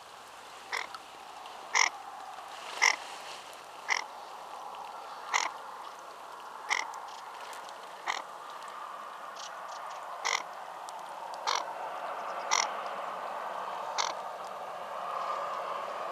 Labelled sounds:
Barrow's Goldeneye (Bucephala islandica)